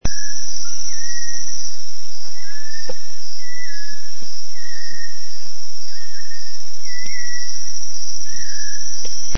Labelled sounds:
White-necked Thrush (Turdus albicollis)
- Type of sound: song
- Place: Explorer's Inn, Tambopata, Peru